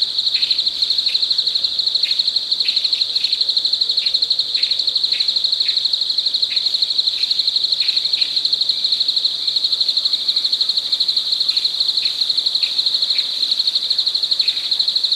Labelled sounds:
Tanzanian Illadopsis (Illadopsis distans)